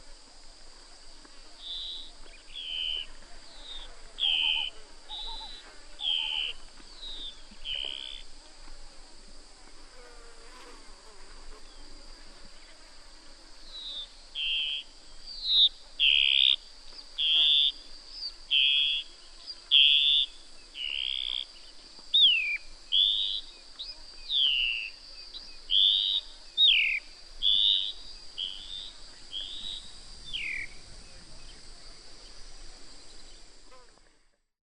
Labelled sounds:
Rufous-rumped Lark (Pinarocorys erythropygia)
- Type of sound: song